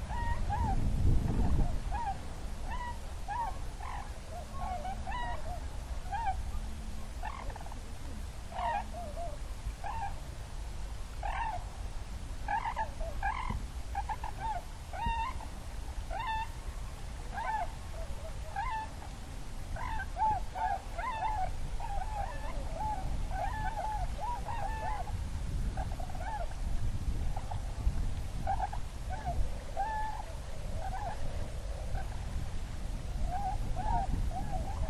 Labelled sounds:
Tundra Swan (Cygnus columbianus)
- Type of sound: call